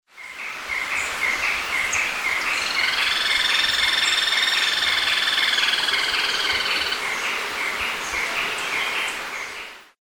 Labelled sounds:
Yellow-vented Woodpecker (Veniliornis dignus)
- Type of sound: call
- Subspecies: baezae
- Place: Napo: 'Cabañas San Isidro', 1-2 km SW Cosanga, Ecuador
- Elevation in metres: 2050